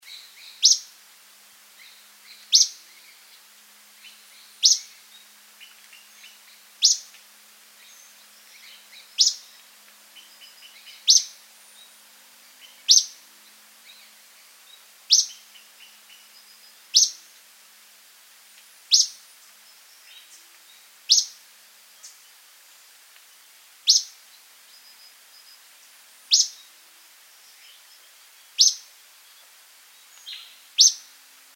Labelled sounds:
Acadian Flycatcher (Empidonax virescens)
- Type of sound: call
- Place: Mindo, Pichincha, Ecuador
- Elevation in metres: 1350
- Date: 2001-01-16 10:00